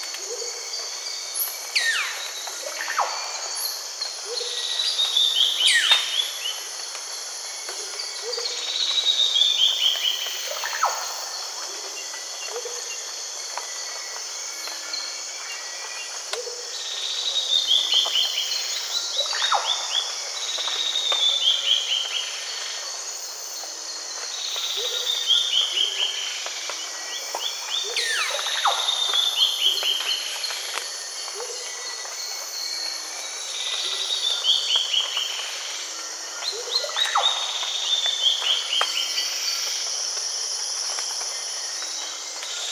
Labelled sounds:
Black-tailed Leaftosser (Sclerurus caudacutus)
- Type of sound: song